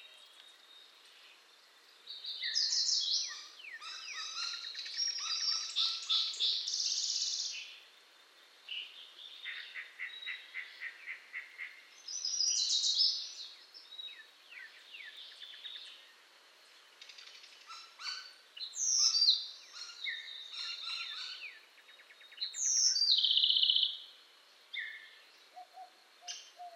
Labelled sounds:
American Yellow Warbler (Setophaga aestiva)
- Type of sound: song